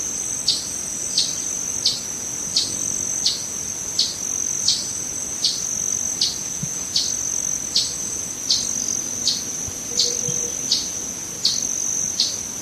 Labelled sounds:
Black-throated Mango (Anthracothorax nigricollis)
- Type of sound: song
- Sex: male
- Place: Paramana (South), Matoury, French Guiana
- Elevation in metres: 10
- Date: 2016-01-12 09:30